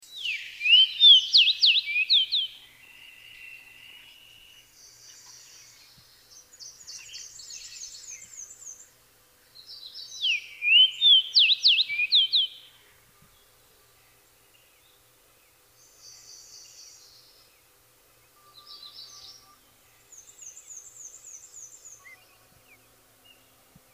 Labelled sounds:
Red Fox Sparrow (Passerella iliaca)
- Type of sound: song
- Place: Chase Brook Bridge, North Maine Woods, Aroostook Co., Maine, United States
- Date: 2010-05-12 05:30